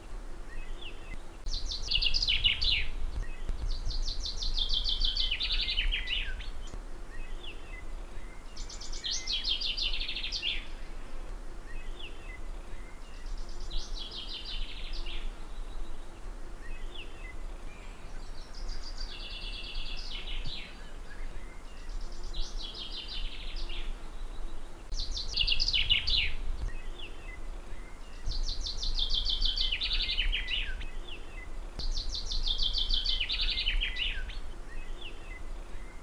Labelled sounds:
Common Chaffinch (Fringilla coelebs)
- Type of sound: song
- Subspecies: syriaca
- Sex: male
- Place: Snaim Stram Upper Hermon, Israel
- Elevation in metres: 1300
- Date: 2019-05-28 14:00
- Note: recording of a male + other males responding of a possible first to israel nesting population in the lower hermon mountain